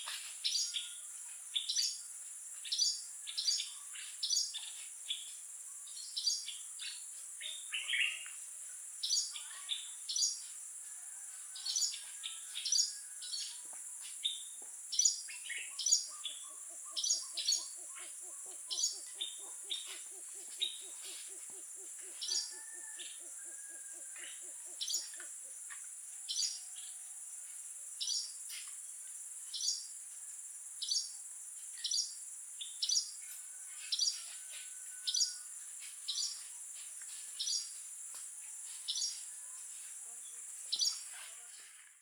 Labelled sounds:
African Blue Flycatcher (Elminia longicauda)
- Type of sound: call